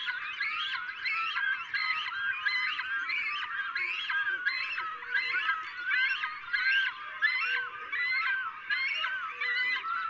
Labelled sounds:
Great Cormorant (Phalacrocorax carbo)